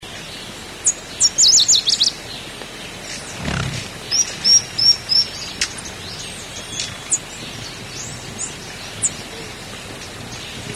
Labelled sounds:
Pale-headed Brushfinch (Atlapetes pallidiceps)
- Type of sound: song
- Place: Azuay: upper Yunguilla Valley, Ecuador
- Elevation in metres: 1650
- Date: 2000-04-14 06:35